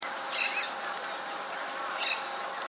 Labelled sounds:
Orange-chinned Parakeet (Brotogeris jugularis)
- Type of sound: call
- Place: Golfito, Puntarenas, Costa Rica
- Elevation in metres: 200
- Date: 2012-08-13 17:30